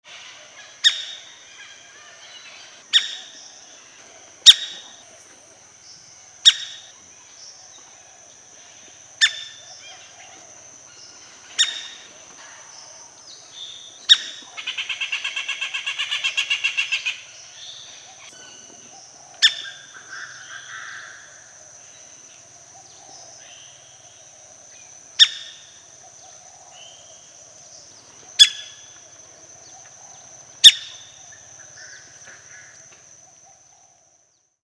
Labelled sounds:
Streak-throated Woodpecker (Picus xanthopygaeus)
- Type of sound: call
- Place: Prey Veng, Preah Vihear, Cambodia
- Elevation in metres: 90
- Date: 2012-12-26 08:05
- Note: Call from female